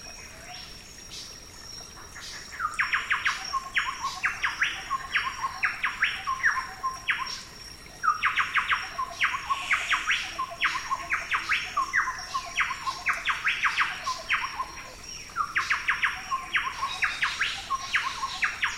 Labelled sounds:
Chowchilla (Orthonyx spaldingii)
- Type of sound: song